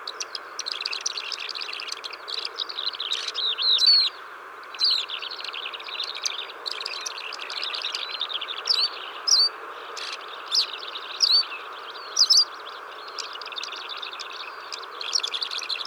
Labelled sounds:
Mediterranean Short-toed Lark (Alaudala rufescens)
- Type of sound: song